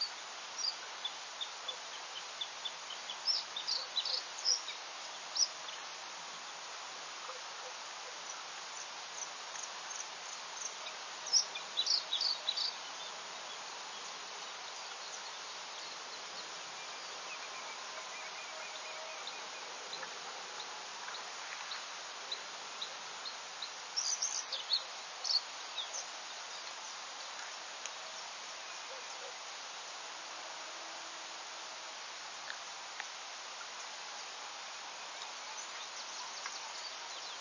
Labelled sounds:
Bluethroat (Luscinia svecica)
- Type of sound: song